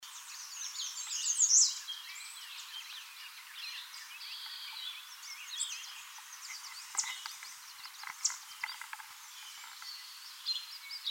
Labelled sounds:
American Redstart (Setophaga ruticilla)
- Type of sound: call
- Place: Cranberry Lake Park, Oakland County, Michigan, United States
- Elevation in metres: 300
- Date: 2016-05-12 09:00